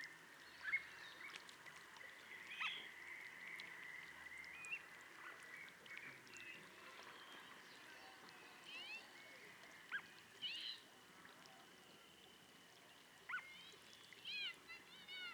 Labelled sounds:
Common Ringed Plover (Charadrius hiaticula)